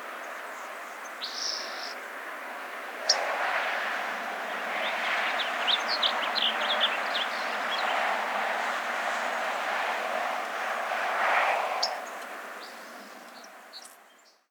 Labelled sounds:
Blue Grosbeak (Passerina caerulea)